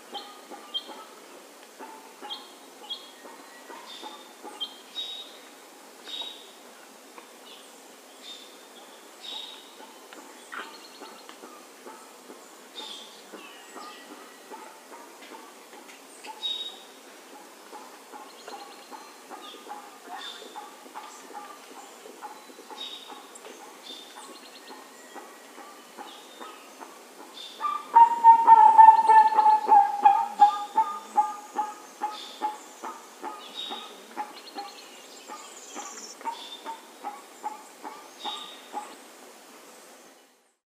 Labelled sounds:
Crested Guan (Penelope purpurascens)